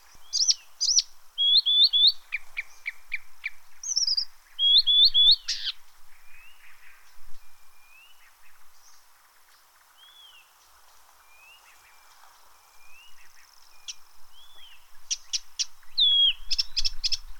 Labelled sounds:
Blyth's Reed Warbler (Acrocephalus dumetorum)